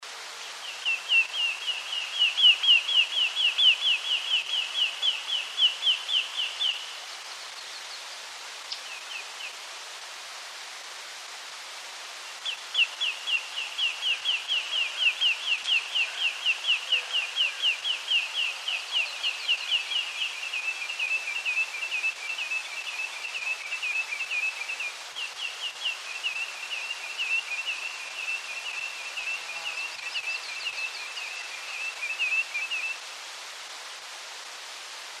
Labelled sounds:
Lesser Yellowlegs (Tringa flavipes)
- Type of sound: call
- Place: McKinley Bar Hiking Trail, Alaska, United States
- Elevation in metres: 611
- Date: 2011-06-06 09:45
- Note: Open, white spruce woodland about 2 km from the McKinley River